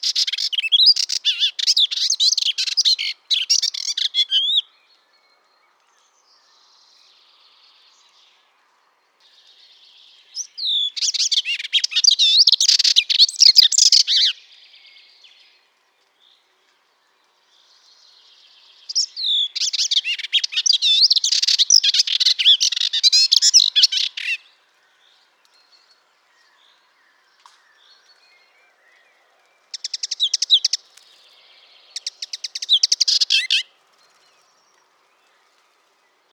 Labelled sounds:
Melodious Warbler (Hippolais polyglotta)
- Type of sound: song